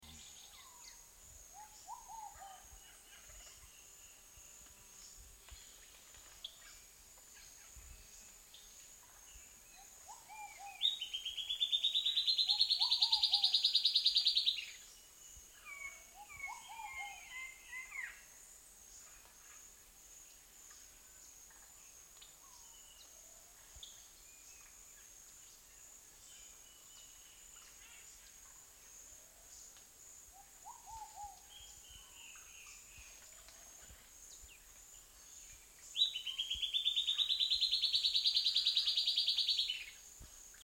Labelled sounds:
Ruddy Pigeon (Patagioenas subvinacea)
- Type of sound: song
- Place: San Lorenzo, Loreto, Peru
- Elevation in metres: 160
- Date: 2013-06-19